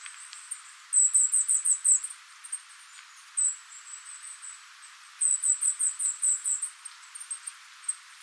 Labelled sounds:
Goldcrest (Regulus regulus)
- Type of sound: call
- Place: Westbroek, De Bilt, Utrecht, Netherlands
- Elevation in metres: 0
- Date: 2018-10-31 15:19